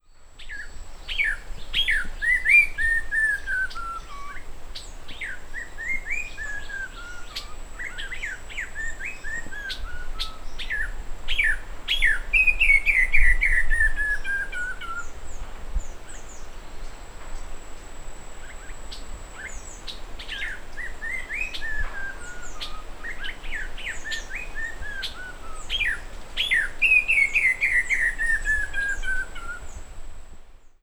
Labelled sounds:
Grey-headed Bristlebill (Bleda canicapillus)
- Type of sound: song
- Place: Logging track to Opro, Ghana
- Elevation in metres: 360
- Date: 2023-08-14 09:30